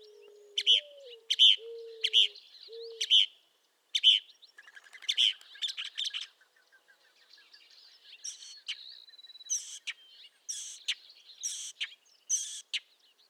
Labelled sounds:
Northern Mockingbird (Mimus polyglottos)